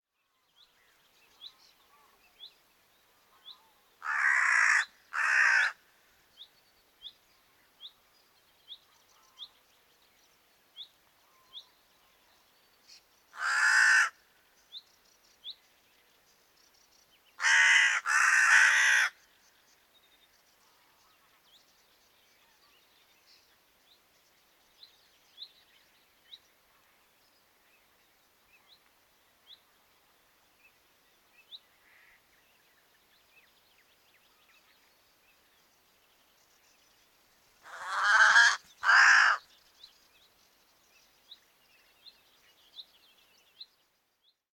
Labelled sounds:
Hooded Crow (Corvus cornix)
- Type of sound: call, flight call
- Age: adult
- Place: Skåraviken, Nyköping Municipality, Södermanlands län, Sweden
- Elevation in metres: 20
- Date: 2022-06-07
- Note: grabado en un pequeño bosquete en zona abierta cerca de una gran laguna